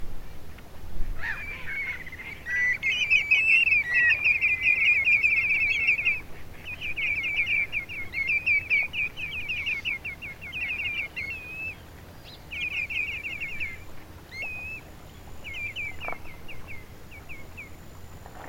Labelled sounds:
Common Greenshank (Tringa nebularia)
- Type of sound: call
- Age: adult
- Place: Baix Ebre (near L'Ampolla), Tarragona, Catalunya, Spain
- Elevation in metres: 0
- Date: 2022-10-15 19:00